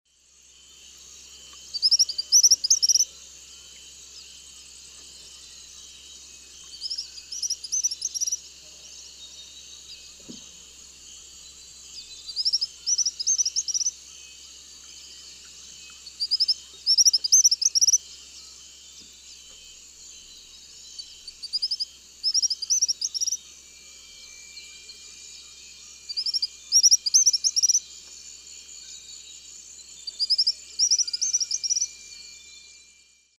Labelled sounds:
Tropical Kingbird (Tyrannus melancholicus)
- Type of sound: dawn song
- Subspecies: melancholicus
- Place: Sucumbíos: 'Sacha Lodge', n bank Río Napo, Ecuador
- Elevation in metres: 220